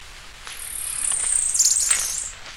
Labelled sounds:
Velvet-browed Brilliant (Heliodoxa xanthogonys)
- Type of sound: call, chasing call
- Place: Upper escalera, Bolivar 1000 -, Venezuela
- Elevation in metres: 1400
- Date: 2002-07-27 09:00